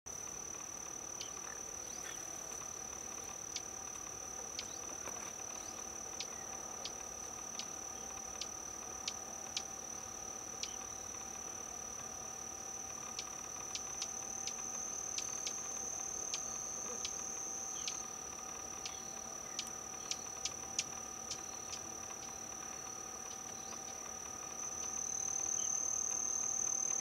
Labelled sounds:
Dusky Warbler (Phylloscopus fuscatus)
- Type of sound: call
- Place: Nam Kham Nature Reserve, Chiang Saen District, Chiang Rai, Thailand
- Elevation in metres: 360
- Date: 2017-12-30 08:30